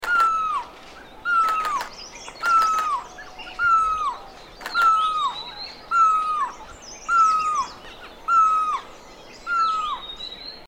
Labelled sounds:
Great Barbet (Psilopogon virens)
- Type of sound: song
- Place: sattal, India
- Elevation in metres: 1400
- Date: 2016-04-14 09:30